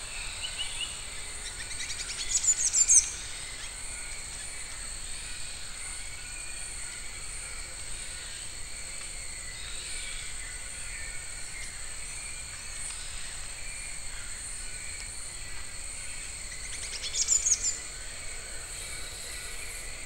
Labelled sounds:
Palm Tanager (Thraupis palmarum)
- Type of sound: song